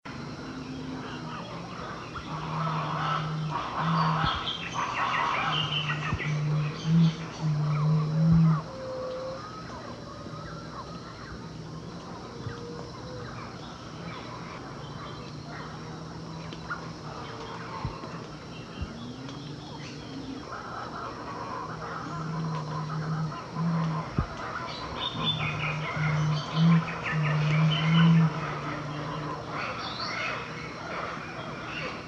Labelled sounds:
Bare-faced Curassow (Crax fasciolata)
- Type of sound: song
- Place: Rio Pixaim, Poconé, Mato Grosso, Brazil
- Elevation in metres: 120
- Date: 2004-07-10 06:45
- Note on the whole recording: DCB 476-16